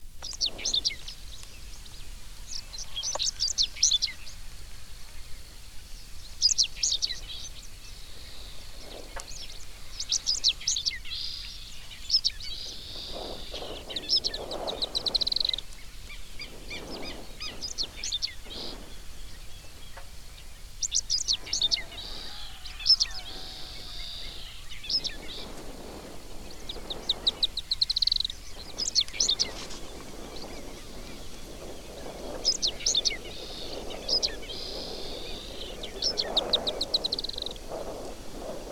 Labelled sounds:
Correndera Pipit (Anthus correndera)
- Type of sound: song
- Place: Mostardas area, Rio Grande do Sul, Brazil
- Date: 2005-08-03 07:00
- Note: ID certainty 90%. (Archiv. tape 379 side B track 12 seq. A)